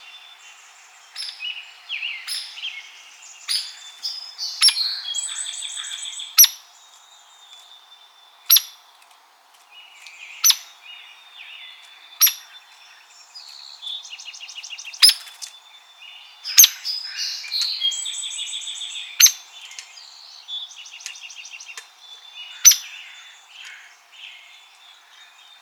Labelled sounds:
Hairy Woodpecker (Leuconotopicus villosus)
- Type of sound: call
- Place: Thornton Creek Ravine, Seattle, King County, Washington, United States
- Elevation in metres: 60
- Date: 2020-04-19 06:04
- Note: Bird flying and then perching on a bird feeder at the edge of a wooded ravine